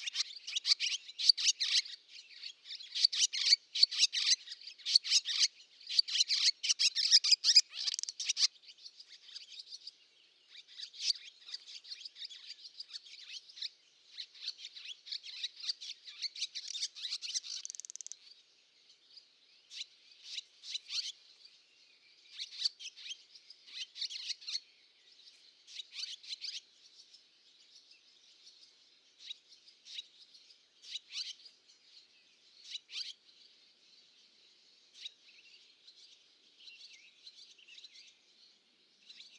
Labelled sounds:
Barn Swallow (Hirundo rustica)